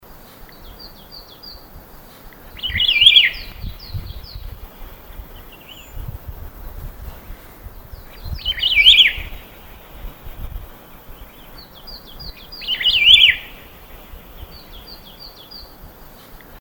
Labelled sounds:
Variegated Laughingthrush (Trochalopteron variegatum)
- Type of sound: song
- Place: Great Himalayan NP, Himachal Pradesh, India
- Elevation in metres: 2900
- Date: 2012-06-01 10:00